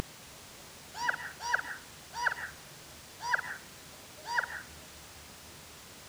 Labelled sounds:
Fan-tailed Raven (Corvus rhipidurus)
- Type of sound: call, flight call
- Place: At-Tafilah, Tafiela Qasabah District, Tafilah Governorate, Jordan
- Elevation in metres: 220
- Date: 2023-04-07 06:00